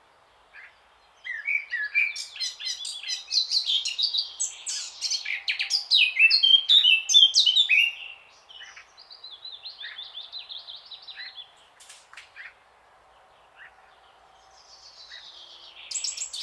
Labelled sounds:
Eurasian Blackcap (Sylvia atricapilla)
- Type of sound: song